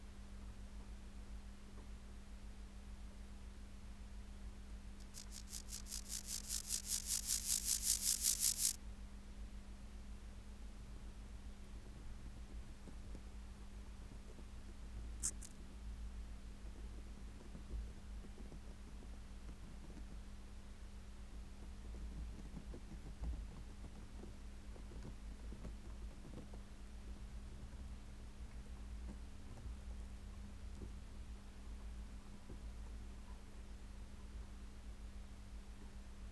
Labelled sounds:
Heath Grasshopper (Chorthippus vagans)
- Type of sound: calling song